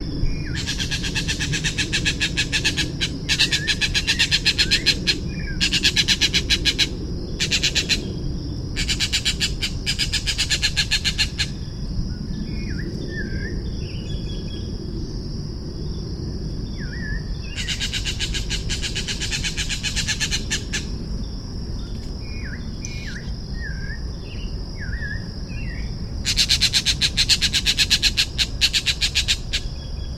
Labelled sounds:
Green Jay (Cyanocorax luxuosus)
- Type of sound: call
- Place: Camino al Parque la Estanzuela, Mexico
- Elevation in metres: 650
- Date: 2017-07-24 07:30
- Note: wildtronics mono amplified DR05. AUfilter, normalized -2 db